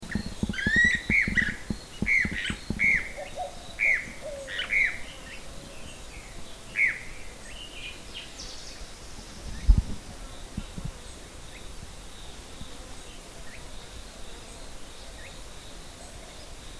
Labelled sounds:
Brown-crested Flycatcher (Myiarchus tyrannulus)
- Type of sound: call, song
- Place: Huachuca Canyon - bridge at 0.2 miles, Cochise County, AZ, United States
- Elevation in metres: 1600
- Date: 2017-07-02 07:09
- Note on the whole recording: Calls and soft muttering sounds while foraging in oak grove